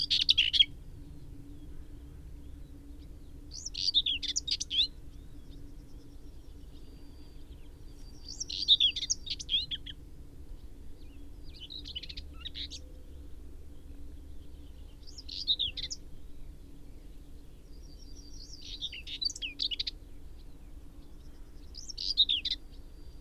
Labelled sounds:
Common Whitethroat (Curruca communis)
- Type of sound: song
- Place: Ryedale District (near Helperthorpe), North Yorkshire, England, United Kingdom
- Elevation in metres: 80
- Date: 2017-06-26 07:55